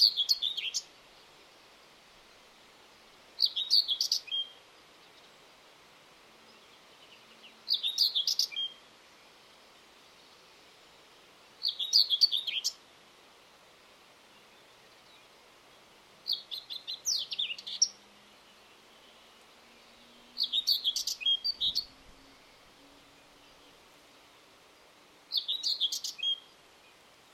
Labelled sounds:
Common Whitethroat (Curruca communis)
- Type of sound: song